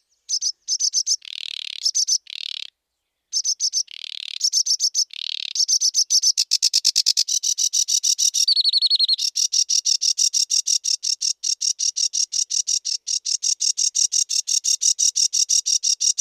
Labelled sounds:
Sedge Warbler (Acrocephalus schoenobaenus)
- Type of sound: song